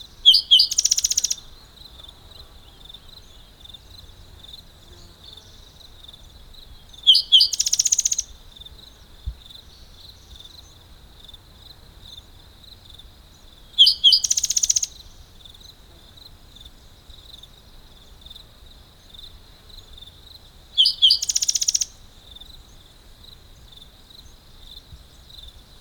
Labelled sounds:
Spotted Towhee (Pipilo maculatus)
- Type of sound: song